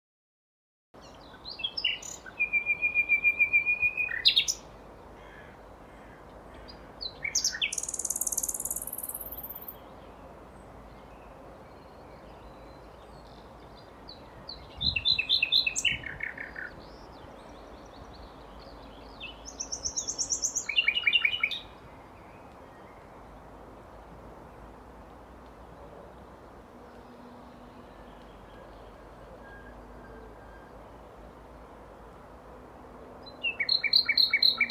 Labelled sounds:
Common Nightingale (Luscinia megarhynchos)
- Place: Starbo, Uppsala, Uppsala, Uppsala län, Sweden
- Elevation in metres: 30
- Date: 2022-05-11 10:30